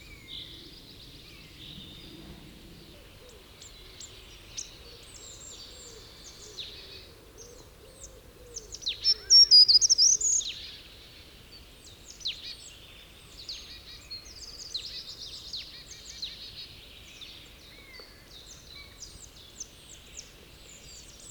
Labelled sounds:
Short-toed Treecreeper (Certhia brachydactyla)
- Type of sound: song